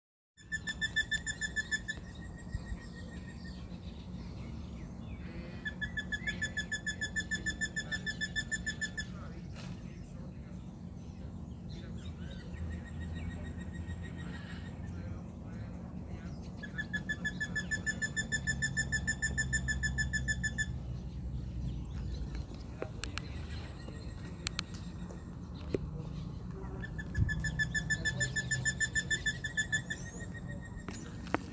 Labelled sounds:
Spot-breasted Woodpecker (Colaptes punctigula)
- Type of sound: call
- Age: adult
- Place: Baranoa, Atlantico, Colombia
- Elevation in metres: 130
- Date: 2021-09-02 10:30
- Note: Individuo registrado en zona abierta, potreros con árboles dispersos y reservorios, en perimetro urbano